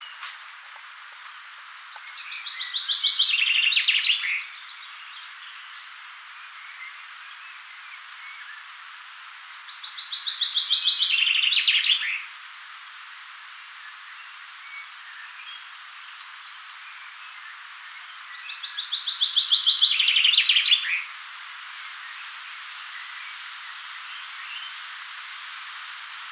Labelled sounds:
Common Chaffinch (Fringilla coelebs)
- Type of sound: song
- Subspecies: maderensis
- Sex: male
- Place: Parque natural do ribeiro Frio, Madeira, Portugal
- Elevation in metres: 650
- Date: 2014-08-04 13:18
- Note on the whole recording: male bird of ssp. maderensis singing, switching between two different types of strophes